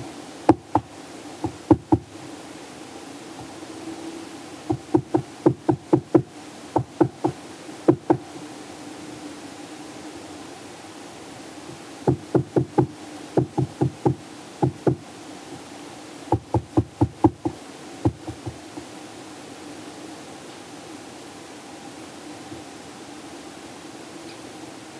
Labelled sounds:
Black Woodpecker (Dryocopus martius)
- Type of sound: drumming